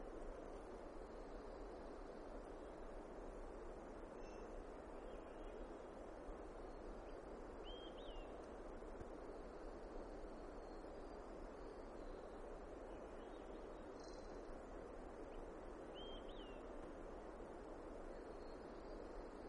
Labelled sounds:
Olive-sided Flycatcher (Contopus cooperi)
- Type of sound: song
- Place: Walker Lake North, Alaska, United States
- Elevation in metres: 214
- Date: 2014-07-02